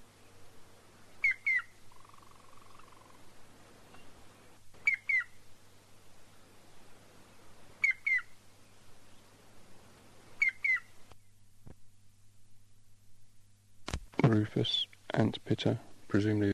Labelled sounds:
Bolivian Antpitta (Grallaria cochabambae)